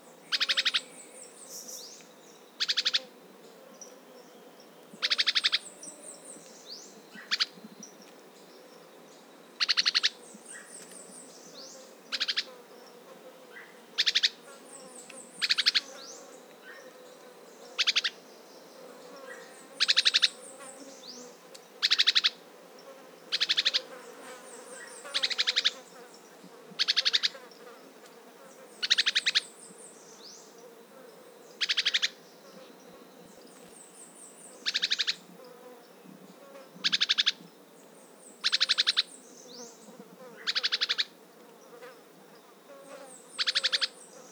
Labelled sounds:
Spix's Spinetail (Synallaxis spixi)
- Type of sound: call